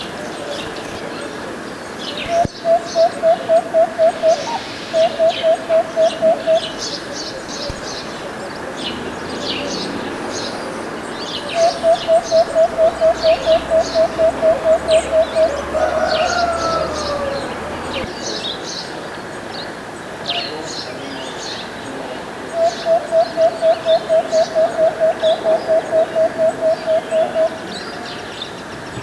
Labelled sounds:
Red-fronted Barbet (Tricholaema diademata)
- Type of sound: song
- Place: Naivasha East (near Naivasha), Naivasha, Nakuru County, Kenya
- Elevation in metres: 2100
- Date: 2023-06-13 06:30